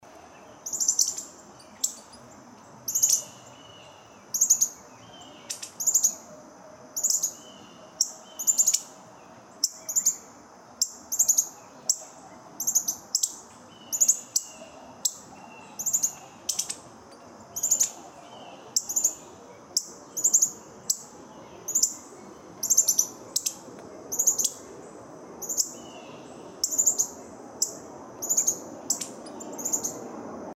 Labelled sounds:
Northern Cardinal (Cardinalis cardinalis)
- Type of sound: call
- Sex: female, male
- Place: Inwood Hill Park, Manhattan, New York City, United States
- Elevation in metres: 30
- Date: 2014-08-05 07:30
- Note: habitat: city park behaviour: pair of birds in shrubs